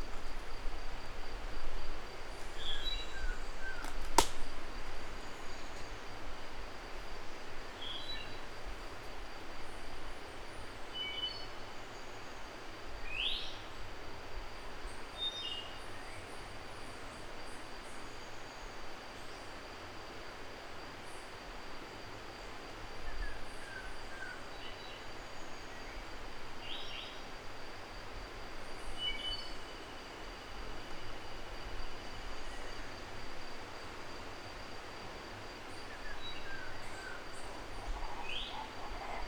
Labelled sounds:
Collared Trogon (Trogon collaris)
- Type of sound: song